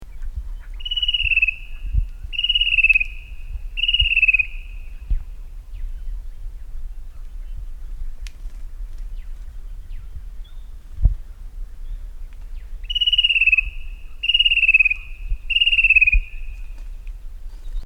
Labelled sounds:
Fan-tailed Cuckoo (Cacomantis flabelliformis)
- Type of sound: song
- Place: Mogo Creek, Yengo National Park, New South Wales, Australia
- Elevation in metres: 240